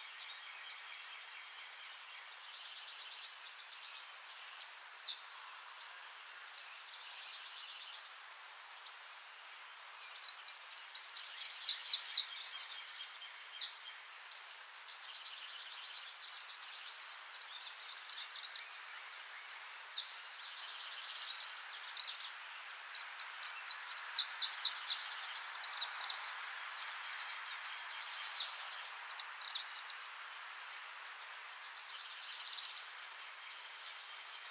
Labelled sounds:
Prothonotary Warbler (Protonotaria citrea)
- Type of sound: song